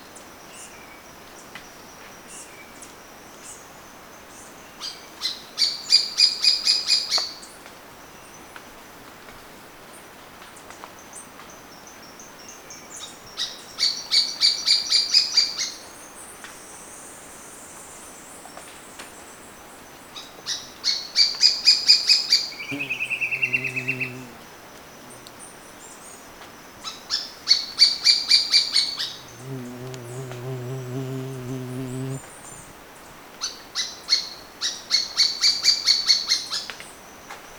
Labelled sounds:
Uniform Treehunter (Thripadectes ignobilis)
- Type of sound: song